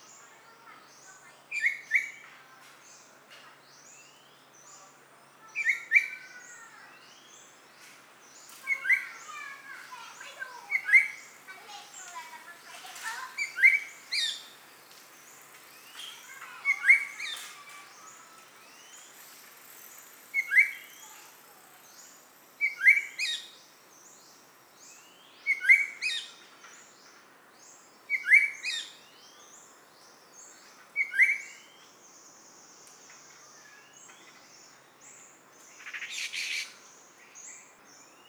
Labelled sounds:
Greater Racket-tailed Drongo (Dicrurus paradiseus)
- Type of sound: call
- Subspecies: paradiseus
- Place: Bang Kachao, Samut Prakan, Thailand
- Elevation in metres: 0
- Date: 2019-11-02 10:51